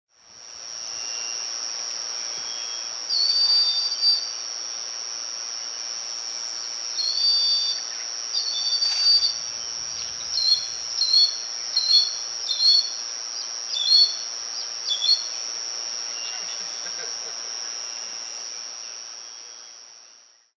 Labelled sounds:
Broad-winged Hawk (Buteo platypterus)
- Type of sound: call
- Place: Syndicate Preserve, Dominica
- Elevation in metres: 375
- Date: 2008-04-20